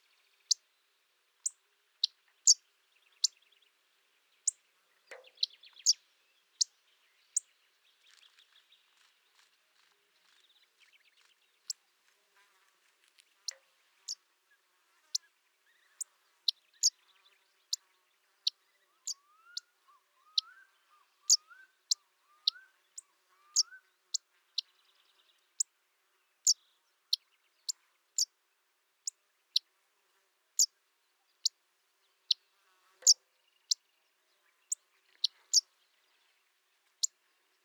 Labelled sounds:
Chestnut-eared Bunting (Emberiza fucata)
- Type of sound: alarm call